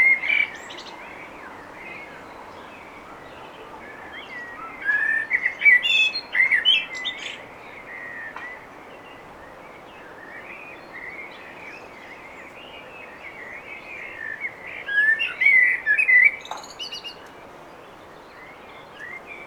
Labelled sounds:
Common Blackbird (Turdus merula)
- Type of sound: song